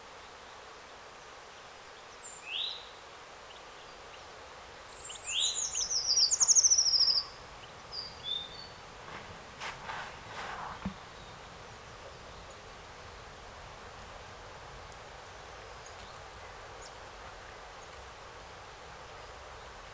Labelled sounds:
Eurasian Treecreeper (Certhia familiaris)
- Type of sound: song